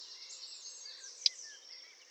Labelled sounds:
Marsh Warbler (Acrocephalus palustris)
- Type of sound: "tek", call
- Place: Gif-sur-Yvette, Essonne, Île-de-France, France
- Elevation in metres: 60
- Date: 2020-05-22 06:00